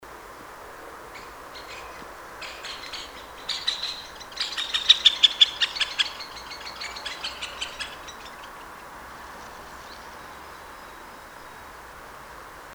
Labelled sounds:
Middle Spotted Woodpecker (Dendrocoptes medius)
- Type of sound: alarm call
- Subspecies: medius
- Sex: male
- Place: Jabłonna (near Gmina Jabłonna), Legionowo County, Masovian Voivodeship, Poland
- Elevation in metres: 80
- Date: 2013-03-03 17:00
- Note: Two males fightin for territory